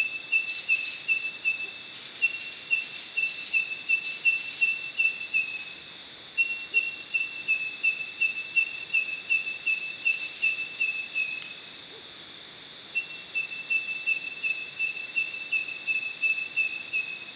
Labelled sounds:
Eastern Yellow Robin (Eopsaltria australis)
- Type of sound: song